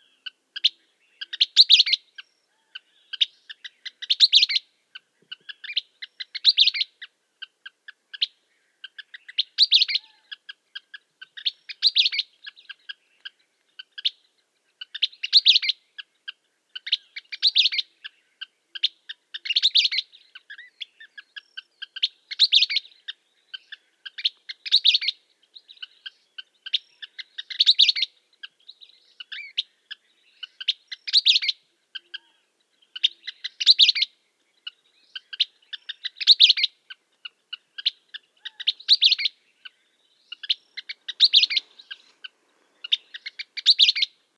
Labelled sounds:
Western Kingbird (Tyrannus verticalis)
- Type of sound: dawn song